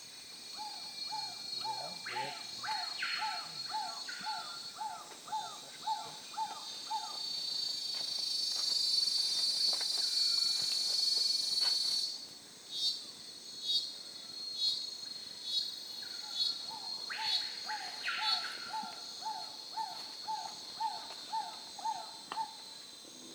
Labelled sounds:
Black-tailed Trogon (Trogon melanurus)
- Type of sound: song
- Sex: male
- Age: adult
- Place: Manacapuru, Amazonas, Brazil
- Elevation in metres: 40
- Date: 2019-08-13 09:00